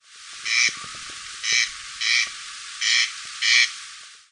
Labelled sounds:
Corn Crake (Crex crex)
- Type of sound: song
- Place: Gothenburg, Gothenburg Municipality, Västra Götaland County, Sweden
- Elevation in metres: 80
- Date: 2022-06-16 19:05